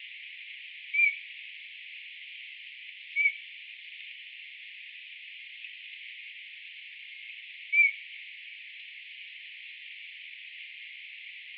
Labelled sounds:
Black-winged Kite (Elanus caeruleus)
- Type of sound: call, flight call
- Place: Uzein, Pyrénées-Atlantiques, Aquitaine, France
- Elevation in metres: 180
- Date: 2014-09-29 11:30
- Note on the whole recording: Mayby alarm calls